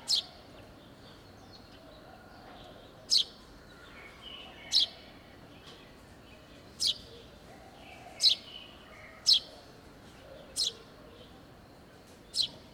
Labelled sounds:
Eurasian Tree Sparrow (Passer montanus)
- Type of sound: call